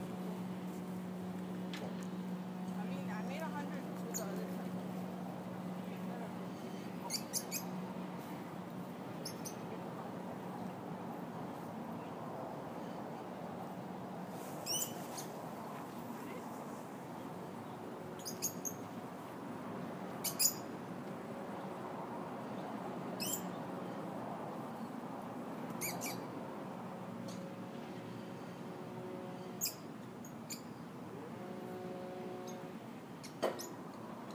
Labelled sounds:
Rosy-faced Lovebird (Agapornis roseicollis)
- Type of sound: call
- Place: Phoenix, Maricopa County, Arizona, United States
- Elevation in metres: 340
- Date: 2012-09-14 16:10